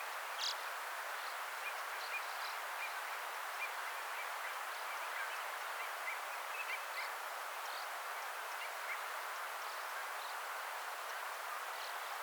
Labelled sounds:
Chilean Swallow (Tachycineta leucopyga)
- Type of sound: call